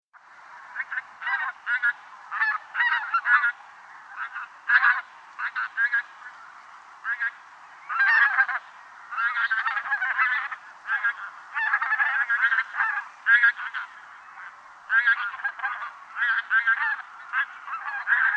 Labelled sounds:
Taiga Bean Goose (Anser fabalis)
- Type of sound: call
- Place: Fochteloerveen, Friesland, Netherlands
- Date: 2008-02-08 13:55
- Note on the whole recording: Group in flight. Either this species or Tundra Bean Goose. The identification at that time was based purely on the main features of the group: birds with long bills and a lot of yellow. No identification of an individual bird to check if it had all 'needed' features to be accepted as a 'pure representative' of this taxon